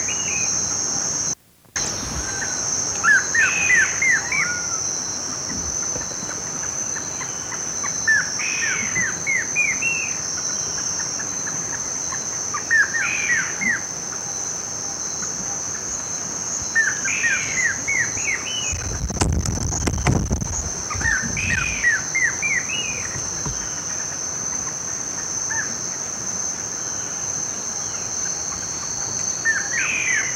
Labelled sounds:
Riparian Antbird (Cercomacroides fuscicauda)